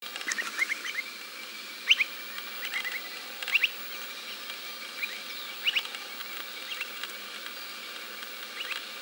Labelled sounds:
Upland Sandpiper (Bartramia longicauda)
- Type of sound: flight call
- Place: Santa Bárbara D'Oeste, Santa Bárbara D'Oeste, São Paulo, Brazil
- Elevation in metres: 550
- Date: 2018-11-23 18:00